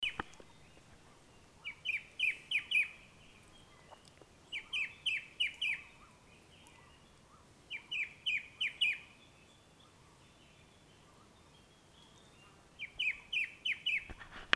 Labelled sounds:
Blyth's Shrike-babbler (Pteruthius aeralatus)
- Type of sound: song
- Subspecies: ricketti
- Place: Tam Dao National Park, Vietnam
- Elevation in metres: 900
- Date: 2015-02-27 11:30